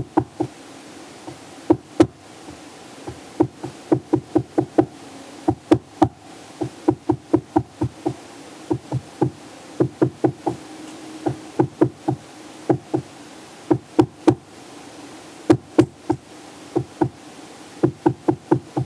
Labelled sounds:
Black Woodpecker (Dryocopus martius)
- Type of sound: drumming